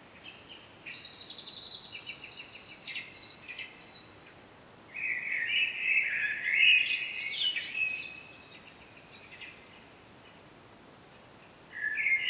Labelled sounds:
Common Blackbird (Turdus merula)